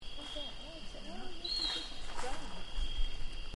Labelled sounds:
Rufous Casiornis (Casiornis rufus)
- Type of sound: song
- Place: Brazil Cristalino Jungle Lodge, MT, Brazil
- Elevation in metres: 260
- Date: 2011-09-17 08:58